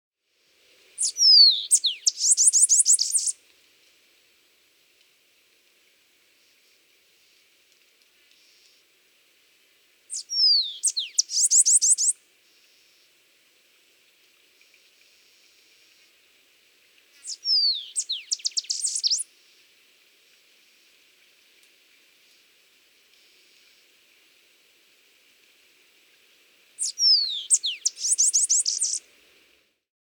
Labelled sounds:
Bananaquit (Coereba flaveola)
- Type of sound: song
- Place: AM Suriname Zanderij, Airport area
- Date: 2014-03-14